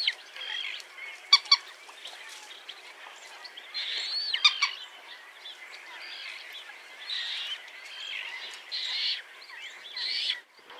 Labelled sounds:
Common Moorhen (Gallinula chloropus)